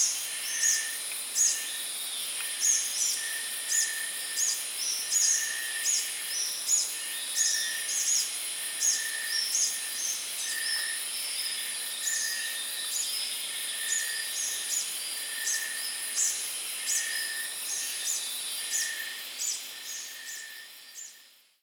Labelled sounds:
Plain Sunbird (Anthreptes simplex)
- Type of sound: begging call